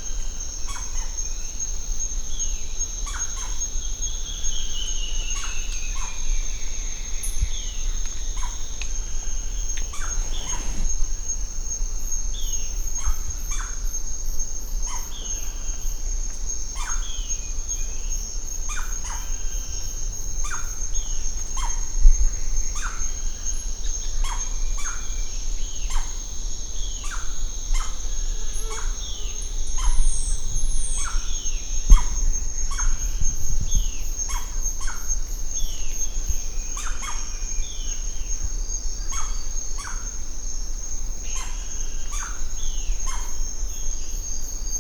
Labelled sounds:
Stresemann's Bristlefront (Merulaxis stresemanni)
- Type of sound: call